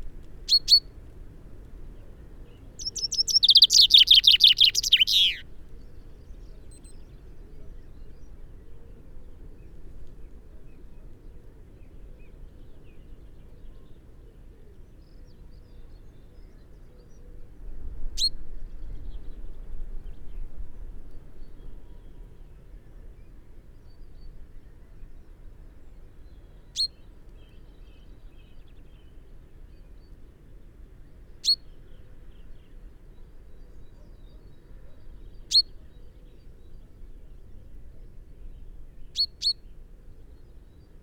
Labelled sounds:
Common Chaffinch (Fringilla coelebs)